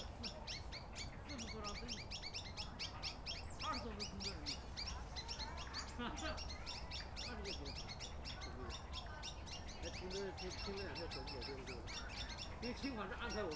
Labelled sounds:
Chinese Nuthatch (Sitta villosa)